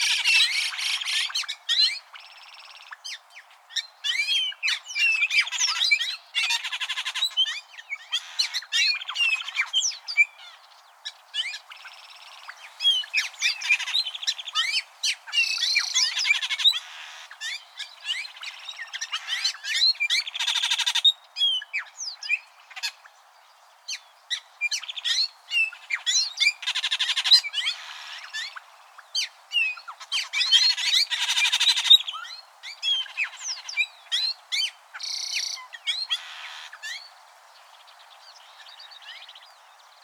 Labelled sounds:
Austral Blackbird (Curaeus curaeus)
- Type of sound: song